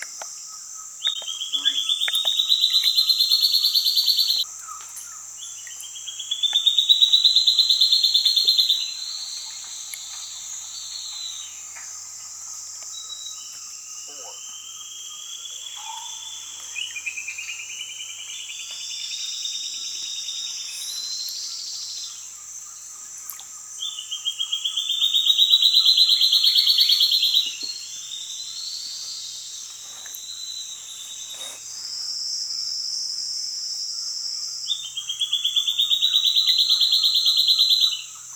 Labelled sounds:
Silvered Antbird (Sclateria naevia)
- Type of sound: song
- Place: Localidad Sacha Lodge--Kapok Tower, Shushufindi, Sucumbíos, Ecuador
- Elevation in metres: 240
- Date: 2022-02-04 10:30